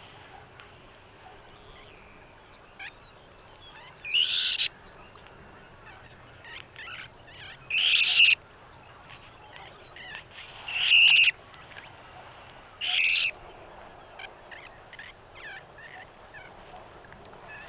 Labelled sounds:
Dunlin (Calidris alpina)
- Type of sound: call